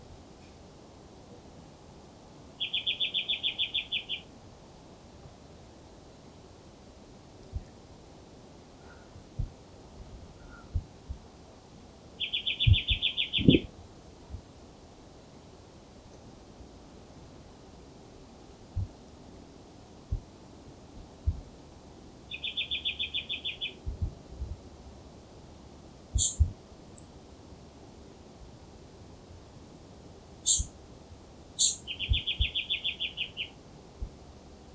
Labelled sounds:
Fuscous Flycatcher (Cnemotriccus fuscatus)
- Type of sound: call
- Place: Iaras, Iaras, São Paulo, Brazil
- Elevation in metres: 650
- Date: 2018-05-15 11:30